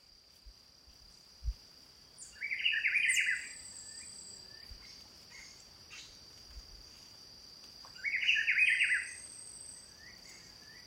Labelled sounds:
Rufous-browed Peppershrike (Cyclarhis gujanensis)
- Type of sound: song
- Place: Reserva Natural Privada Chajbaoc, Alta Verapaz, Guatemala
- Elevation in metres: 1300
- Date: 2023-04-07 09:00